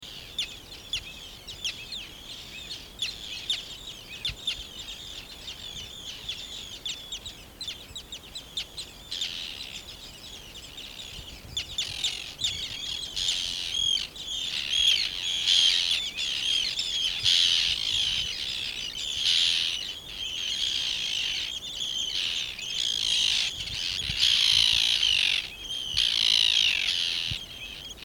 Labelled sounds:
Arctic Tern (Sterna paradisaea)
- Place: Shetland, United Kingdom
- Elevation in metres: 5
- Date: 2009-07-23